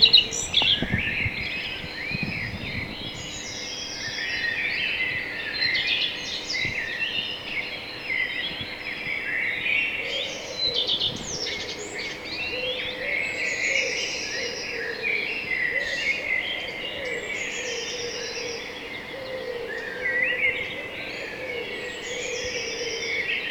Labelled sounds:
Common Redstart (Phoenicurus phoenicurus)